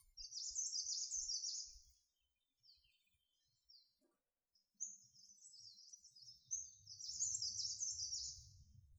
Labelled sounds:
Davison's Leaf Warbler (Phylloscopus intensior)
- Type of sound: song
- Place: Bao Shan Shi, Yun Nan Sheng, China
- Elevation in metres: 1600
- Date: 2023-01-28 09:05